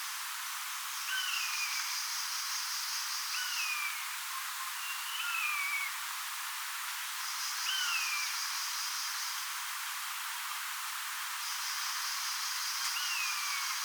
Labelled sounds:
Mountain Buzzard (Buteo oreophilus)
- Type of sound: call
- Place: Nyamigado camp (and day trips from here), Mafwemiro forest, Mpwapwa, Dodoma Region, Tanzania
- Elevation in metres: 2015
- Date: 2019-06-15 09:53